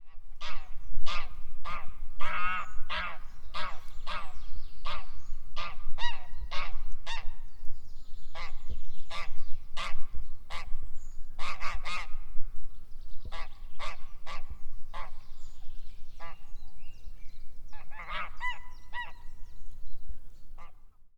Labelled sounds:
Greylag Goose (Anser anser)
- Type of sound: call
- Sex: female, male
- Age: adult
- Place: Hanover Region (near Wunstorf), Lower Saxony, Germany
- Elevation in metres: 40
- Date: 2022-03-13 07:30